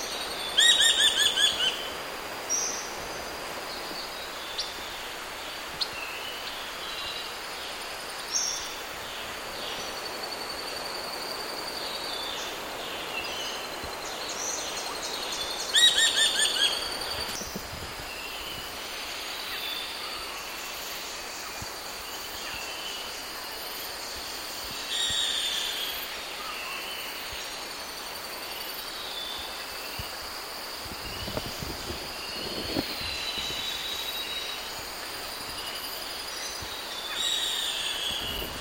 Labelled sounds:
Crimson-winged Woodpecker (Picus puniceus)
- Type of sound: call